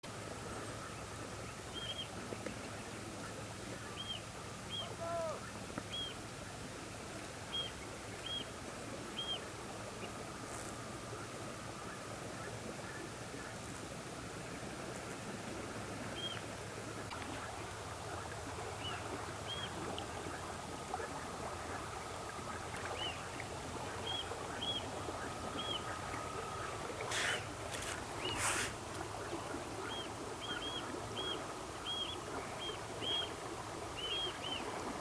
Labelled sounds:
Eurasian Oystercatcher (Haematopus ostralegus)
- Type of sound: flight call
- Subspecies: buturlini
- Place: Shieli District, Kyzylorda Province, Kazakhstan
- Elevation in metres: 140
- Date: 2014-05-01 19:00